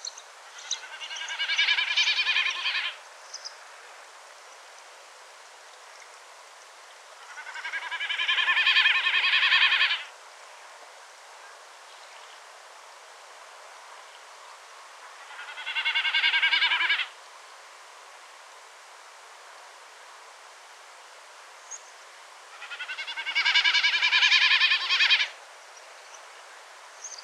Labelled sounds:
Common Snipe (Gallinago gallinago)